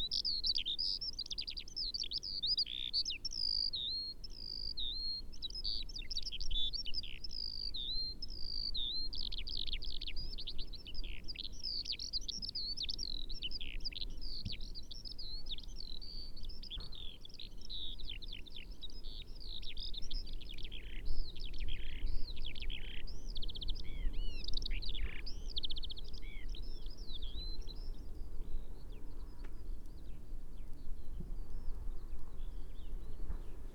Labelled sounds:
Eurasian Skylark (Alauda arvensis)
- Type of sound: song